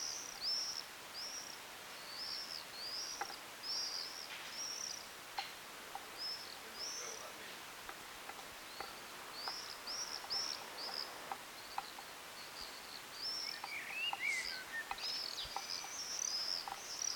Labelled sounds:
Common Swift (Apus apus)